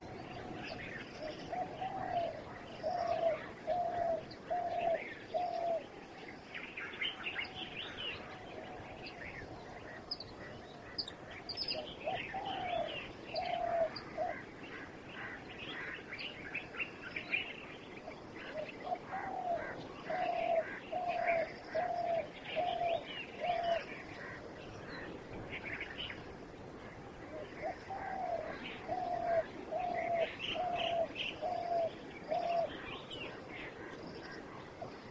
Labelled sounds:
Spotted Dove (Spilopelia chinensis)
- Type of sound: song
- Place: Yala, Sri Lanka
- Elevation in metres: 10
- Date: 2013-12-02 06:00